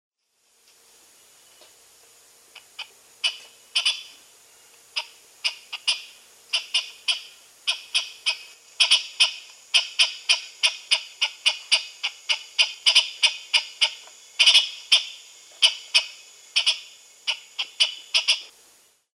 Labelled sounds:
Dark-winged Trumpeter (Psophia viridis)
- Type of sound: call
- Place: Rio Cristalino Jungle Lodge, Mato Grosso, Brazil
- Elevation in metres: 200
- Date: 2005-07-23 10:00
- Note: ID certainty 100%. (Archiv. tape 373 side B track 39 seq. A)